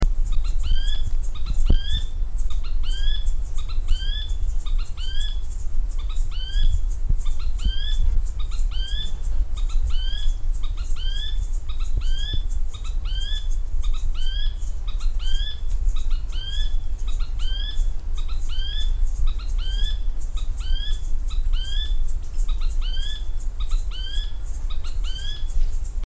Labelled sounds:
Rufous Spinetail (Synallaxis unirufa)
- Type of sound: song
- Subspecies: unirufa
- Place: Guacamayos Ridge, Napo, Ecuador
- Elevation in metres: 2100
- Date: 2007-02-13 9:40